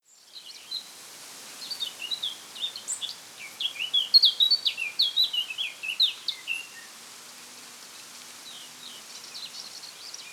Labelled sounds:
Eurasian Blackcap (Sylvia atricapilla)
- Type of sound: song
- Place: Varen, Tarn-et-Garonne, Occitanie, France
- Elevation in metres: 240
- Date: 2020-06-10 10:50
- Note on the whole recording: In a windy morning. High-pass filtered (1000Hz, 6dB)